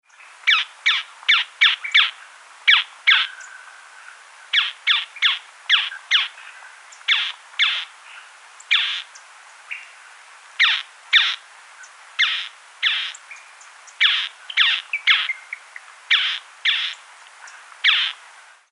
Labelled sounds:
Rusty-backed Antwren (Formicivora rufa)
- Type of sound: song
- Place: Yaguarete Forest, Paraguay
- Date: 2000-08-09